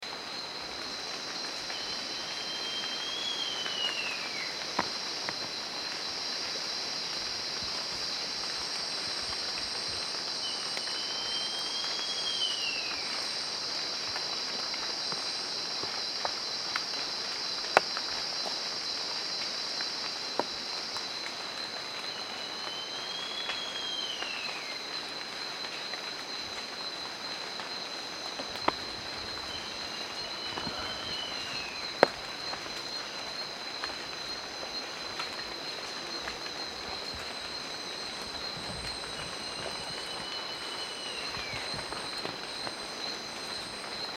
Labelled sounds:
Great Curassow (Crax rubra)
- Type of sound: song
- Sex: male
- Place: Las Heliconias Lodge, Volcan Tenorio, Alajuela, Costa Rica
- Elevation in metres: 550
- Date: 2019-07-17 07:00